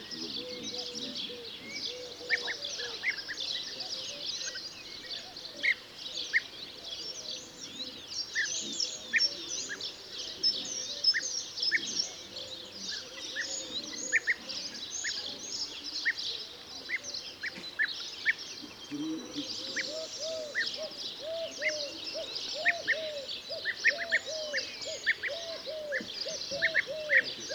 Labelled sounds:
European Bee-eater (Merops apiaster)
- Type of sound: call